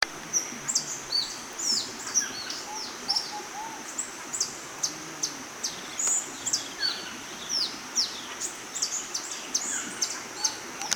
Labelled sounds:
Scaly-breasted Hummingbird (Phaeochroa cuvierii)
- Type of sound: call, song
- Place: El, Limon, Olancho Department, Honduras
- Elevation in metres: 200
- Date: 2017-02-08 08:00